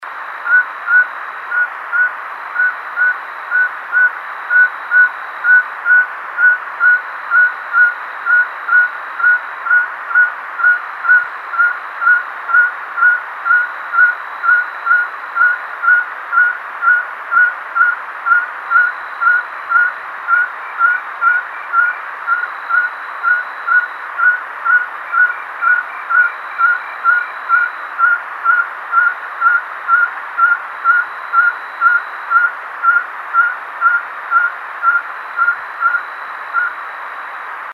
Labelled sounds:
Cloud-forest Pygmy Owl (Glaucidium nubicola)
- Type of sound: song
- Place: Tandayapa Valley, Pichincha, Ecuador
- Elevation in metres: 1750
- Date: 2002-08-23 19:00